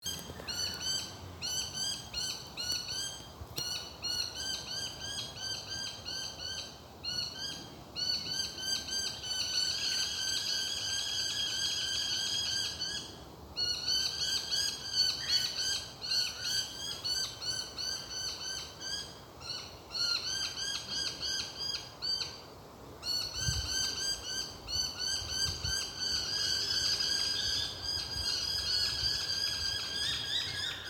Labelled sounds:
Noisy Miner (Manorina melanocephala)
- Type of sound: call
- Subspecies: melanocephala
- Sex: female, male
- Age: adult
- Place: Aspley, Brisbane City, Queensland, Australia
- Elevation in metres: 30
- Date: 2020-09-05 11:09
- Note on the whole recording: a flock's alarm or mobbing call